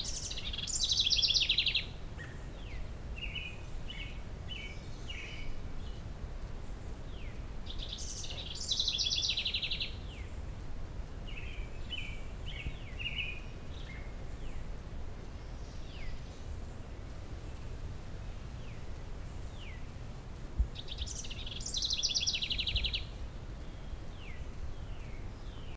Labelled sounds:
House Wren (Troglodytes aedon)
- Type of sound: song